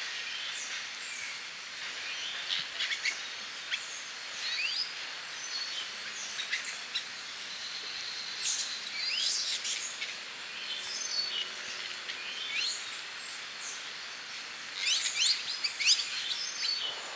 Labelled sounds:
Palm Tanager (Thraupis palmarum)
- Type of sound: song